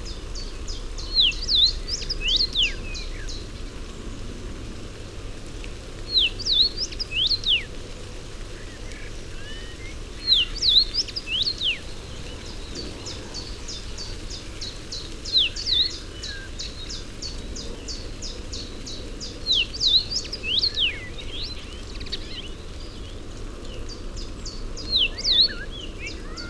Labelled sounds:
Common Rosefinch (Carpodacus erythrinus)
- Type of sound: song